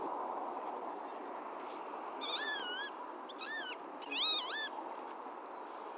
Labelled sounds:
Northern Lapwing (Vanellus vanellus)
- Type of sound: flight call, song
- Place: Etang de Goulven, Finistère, France
- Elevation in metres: 0
- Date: 2024-01-27 11:30
- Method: in the hand